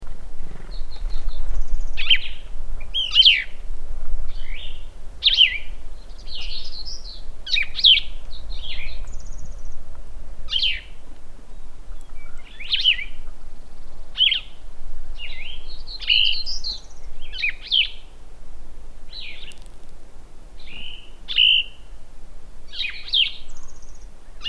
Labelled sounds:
Plumbeous Vireo (Vireo plumbeus)
- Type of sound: song
- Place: Plateau S of Paradox Valley, Montrose County, Colorado, United States
- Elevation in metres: 1900
- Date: 2014-05-23 12:15
- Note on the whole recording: Late morning agonistic songs by bird given in response to another, about 8m from mic. Wind noise below 100 Hz filtered